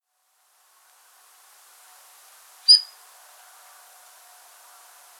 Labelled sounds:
Eurasian Coot (Fulica atra)
- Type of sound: flight call, nocturnal flight call
- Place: Arnhem, Arnhem, Gelderland, Netherlands
- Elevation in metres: 10
- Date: 2019-02-20 01:14